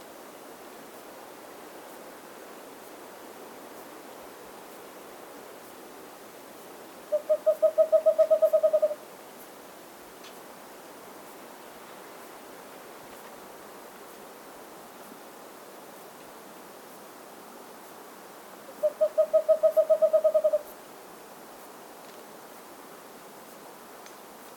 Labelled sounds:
Western Screech Owl (Megascops kennicottii)
- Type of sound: song
- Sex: male
- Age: adult
- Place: Sageland, Kern County, California, United States
- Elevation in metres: 1200
- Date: 2022-04-03 22:00